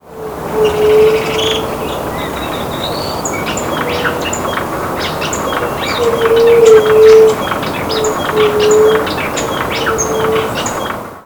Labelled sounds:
Curve-winged Sabrewing (Pampa curvipennis)
- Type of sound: dawn song, song
- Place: Santuario Bosque de Niebla, Mexico
- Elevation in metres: 1400
- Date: 2016-04-14 07:05